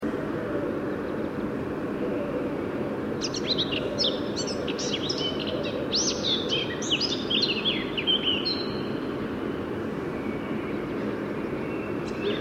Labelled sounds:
Eurasian Blackcap (Sylvia atricapilla)
- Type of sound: song
- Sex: male
- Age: adult
- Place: Villeurbanne, Rhône, Auvergne-Rhône-Alpes, France
- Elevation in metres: 170
- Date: 2020-04-05 07:30